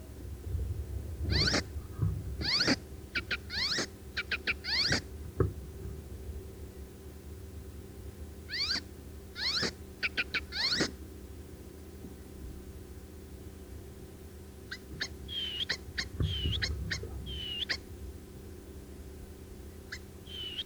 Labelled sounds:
Icterine Warbler (Hippolais icterina)
- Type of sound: imitation, song, mimicry/imitation
- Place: Vallby, Ödeshög Municipality, Östergötlands län, Sweden
- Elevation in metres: 120
- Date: 1978-06-02 00:30